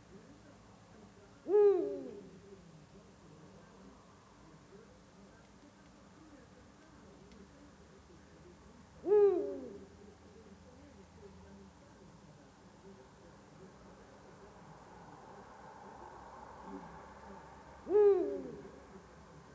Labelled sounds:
Eurasian Eagle-Owl (Bubo bubo)
- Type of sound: song